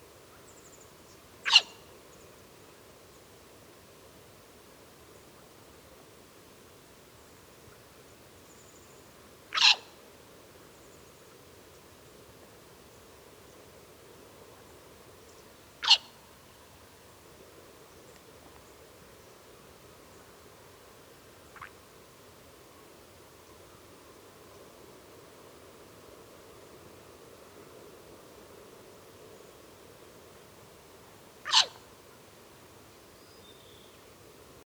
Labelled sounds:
Yellow Wattlebird (Anthochaera paradoxa)
- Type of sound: call